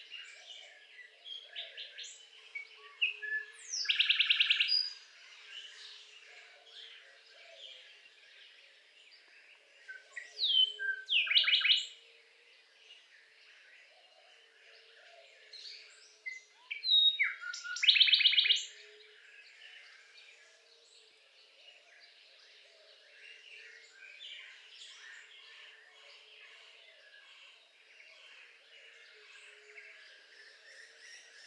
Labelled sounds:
Sinaloa Wren (Thryophilus sinaloa)
- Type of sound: song